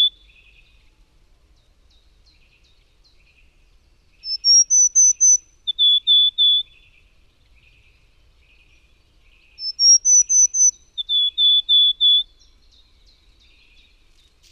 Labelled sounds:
Willow Tit (Poecile montanus)
- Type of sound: song